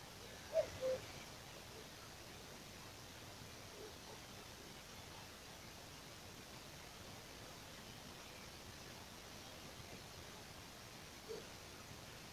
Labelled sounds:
Lesser Spotted Woodpecker (Dryobates minor)
- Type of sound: drumming